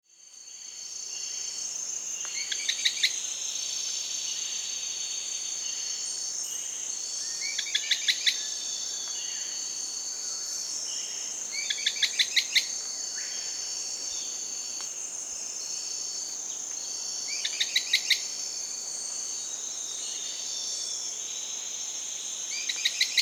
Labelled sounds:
Cinnamon-crested Spadebill (Platyrinchus saturatus)
- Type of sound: song
- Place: Régina, montagne tortue, French Guiana
- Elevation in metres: 50
- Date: 2010-09-08